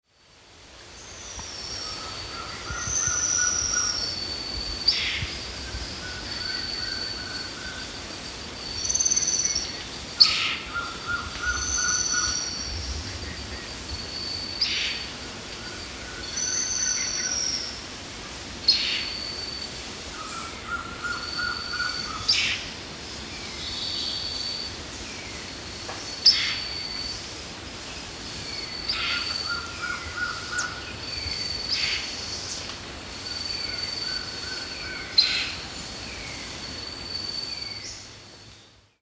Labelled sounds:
Olive-backed Woodcreeper (Xiphorhynchus triangularis)
- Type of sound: call
- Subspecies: triangularis
- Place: Morona-Santiago: w-slope Cord. de Cutucú, Ecuador
- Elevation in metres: 1350
- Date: 2002-08-20 08:00